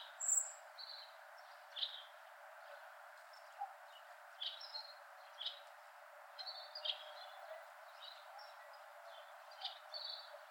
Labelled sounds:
Eurasian Tree Sparrow (Passer montanus)
- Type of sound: song